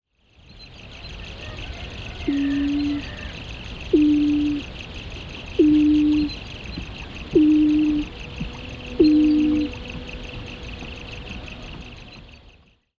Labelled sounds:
Little Buttonquail (Turnix velox)
- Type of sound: call
- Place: Yathong Nature Reserve, Eastern Boundary, New South Wales, Australia
- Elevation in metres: 190
- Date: 2021-10-05 19:00